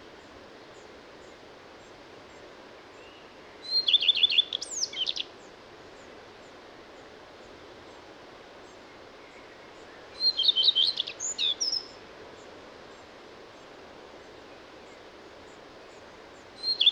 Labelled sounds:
Common Redstart (Phoenicurus phoenicurus)
- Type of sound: song